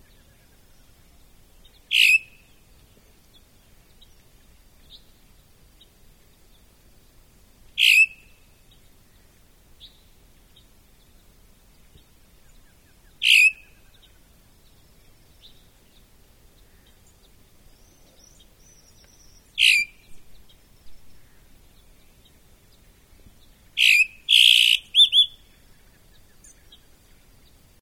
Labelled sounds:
Chalk-browed Mockingbird (Mimus saturninus)